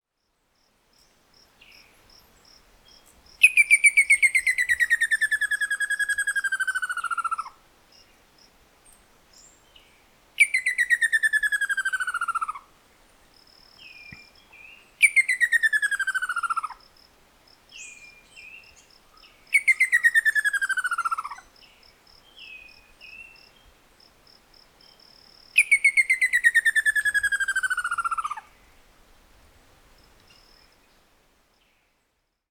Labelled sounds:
Slaty Bristlefront (Merulaxis ater)
- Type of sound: call, subsong
- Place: Santo André, Santo André, São Paulo, Brazil
- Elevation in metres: 900
- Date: 2021-04-25 11:00